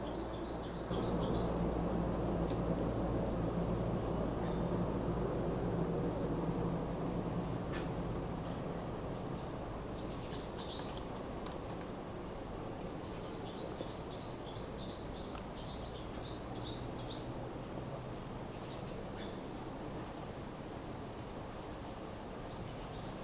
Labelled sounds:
Large-billed Scrubwren (Sericornis magnirostra)
- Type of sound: call
- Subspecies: viridior
- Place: Cassowary House, Kuranda, Queensland, Australia
- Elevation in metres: 360
- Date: 2013-06-28 14:00
- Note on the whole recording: Several birds foraging in dense undergrowth, the usual contact calls